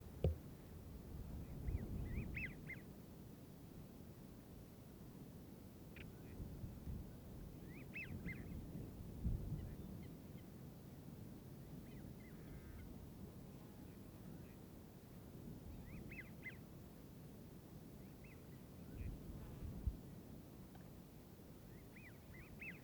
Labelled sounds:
Yellow-headed Blackbird (Xanthocephalus xanthocephalus)
- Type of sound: song
- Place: Hope Lake, Glacier County, Montana, United States
- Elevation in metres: 1200
- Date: 2016-06-10 13:15